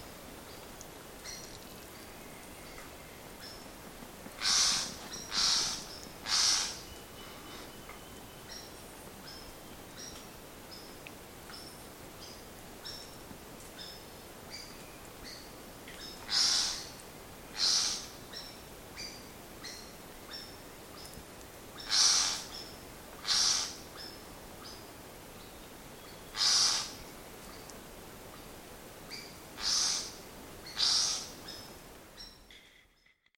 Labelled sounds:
Archbold's Bowerbird (Archboldia papuensis)